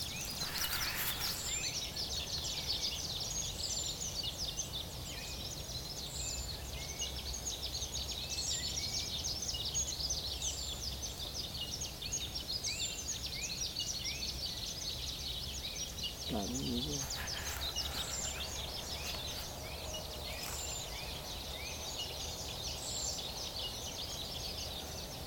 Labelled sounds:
Chestnut-faced Babbler (Zosterornis whiteheadi)
- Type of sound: call
- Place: Sto thomas Baguio Luzon, Philippines
- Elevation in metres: 2200
- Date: 2018-03-26 05:30